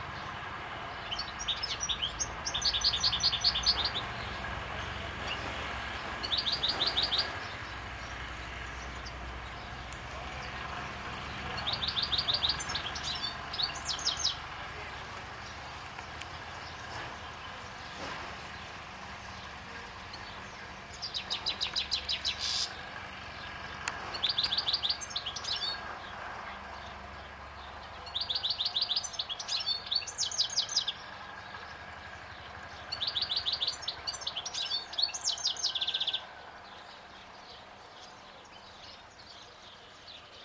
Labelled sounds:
European Goldfinch (Carduelis carduelis)
- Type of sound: song